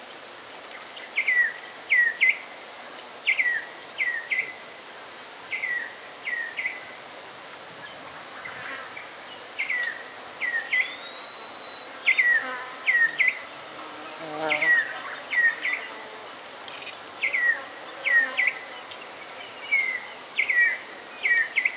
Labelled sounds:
African Emerald Cuckoo (Chrysococcyx cupreus)
- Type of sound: song
- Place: Ruaha Hilltop Lodge, Iringa Region, Tanzania
- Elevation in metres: 1000
- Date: 2019-01-01 05:00
- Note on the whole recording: Overnight recording with Zoom H6 and EM-172 ab 20cm apart on bamboo-stick. Semi-dry bushy area